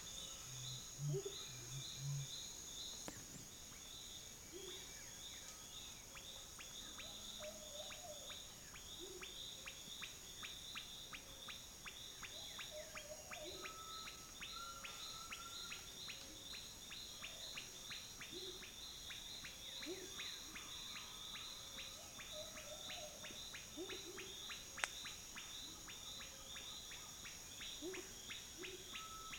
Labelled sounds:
Black Curassow (Crax alector)
- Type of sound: call
- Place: Centro de Investigaciones Ecológicas La Macarena. Río Duda, Macarena, Meta, Colombia
- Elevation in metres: 500
- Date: 1993-02-24